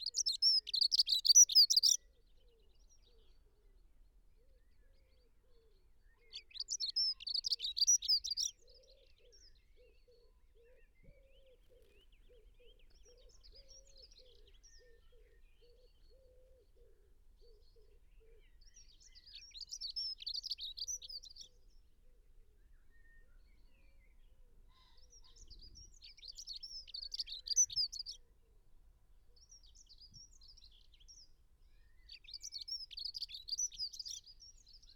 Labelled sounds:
Dunnock (Prunella modularis)
- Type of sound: song
- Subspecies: occidentalis
- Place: Ryedale District (near West Lutton), North Yorkshire, England, United Kingdom
- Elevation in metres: 100
- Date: 2018-04-08 05:51